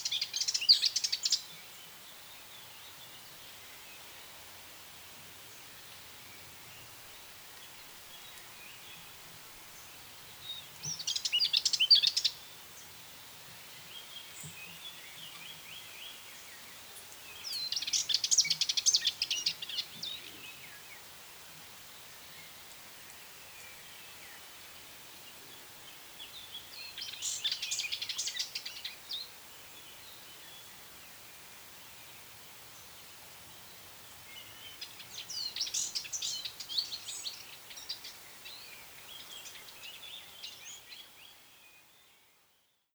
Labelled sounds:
Subalpine Warbler (Sylvia cantillans)
- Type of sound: song